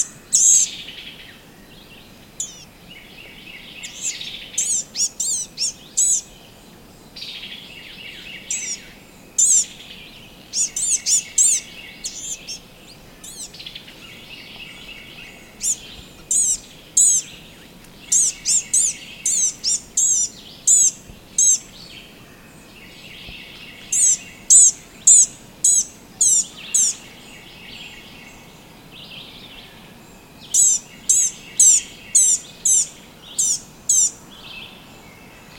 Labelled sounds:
Blue-grey Gnatcatcher (Polioptila caerulea)
- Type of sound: call
- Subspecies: caerulea
- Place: Cottonton, Russell County, Alabama, United States
- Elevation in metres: 80
- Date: 2016-04-30 07:00